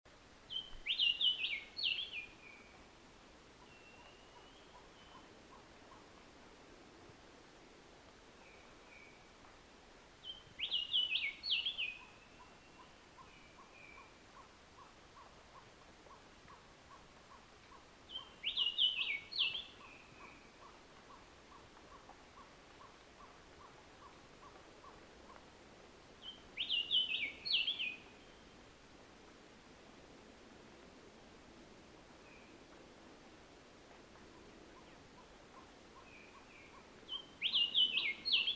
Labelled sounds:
Rose-throated Tanager (Piranga roseogularis)
- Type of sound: song
- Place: Rio Bravo Research Area, Orange Walk Dist., Belize
- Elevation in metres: 100
- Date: 1994-02-18